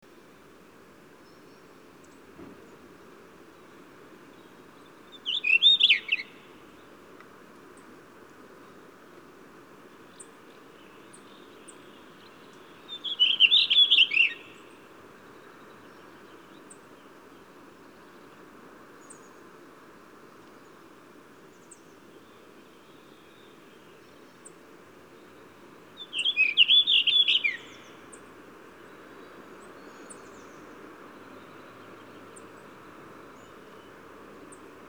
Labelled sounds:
Blue Rock Thrush (Monticola solitarius)
- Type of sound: song
- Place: Partinello, Corse-du-Sud, Corsica, France
- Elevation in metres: 300
- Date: 2001-03-27 13:00